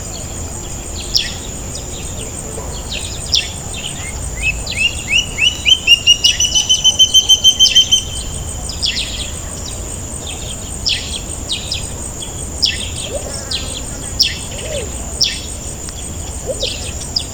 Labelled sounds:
Gabar Goshawk (Micronisus gabar)
- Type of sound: call, song
- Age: adult
- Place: University Campus, Maiduguri, Borno, Nigeria
- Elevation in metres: 340
- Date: 2020-09-23 05:30